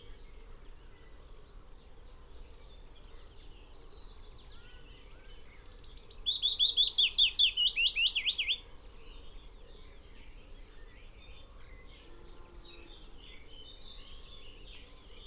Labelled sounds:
Willow Warbler (Phylloscopus trochilus)
- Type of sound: song